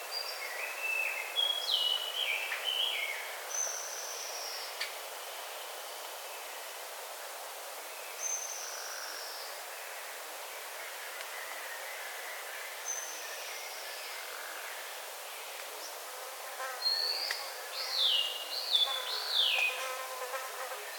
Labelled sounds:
Spot-throat (Modulatrix stictigula)
- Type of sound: song
- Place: Dibililo camp, Mafwemiro forest, Mpwapwa, Dodoma Region, Tanzania
- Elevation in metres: 1972
- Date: 2019-06-12 06:33